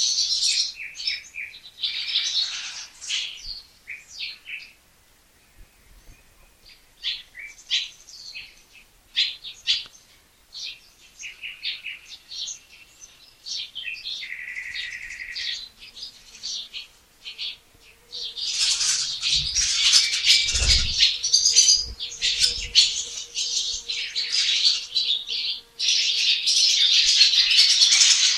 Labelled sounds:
Barn Swallow (Hirundo rustica)